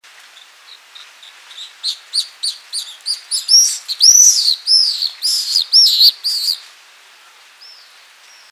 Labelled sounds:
Pallid Swift (Apus pallidus)
- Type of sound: call
- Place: Brac, Postira env., Croatia
- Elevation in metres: 110
- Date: 2019-06-21 15:57
- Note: The majority of swifts in the village seem to be A. pallidus. Species nesting in buildings facing the harbour